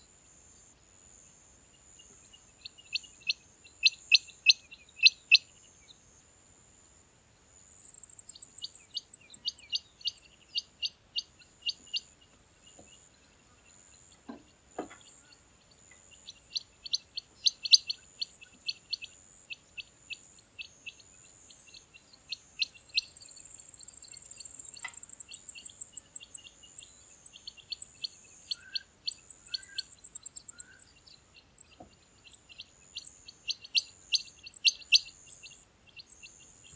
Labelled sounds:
Harlequin Quail (Coturnix delegorguei)
- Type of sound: call